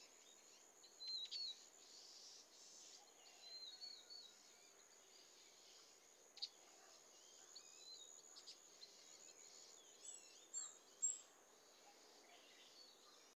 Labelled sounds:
Vinous-throated Parrotbill (Sinosuthora webbiana)